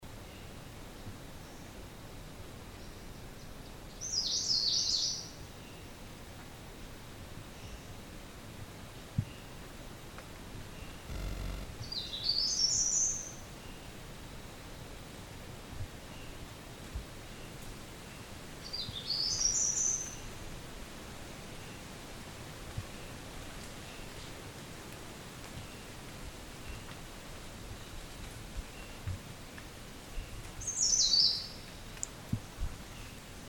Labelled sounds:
Hainan Leaf Warbler (Phylloscopus hainanus)
- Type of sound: song
- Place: Jianfengling, Hainan Sheng, China
- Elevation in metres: 900
- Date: 2022-01-14 08:00